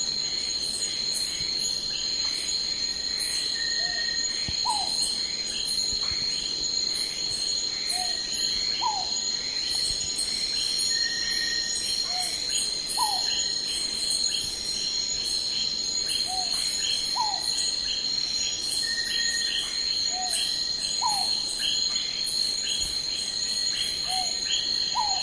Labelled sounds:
Luzon Hawk-Owl (Ninox philippensis)
- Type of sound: song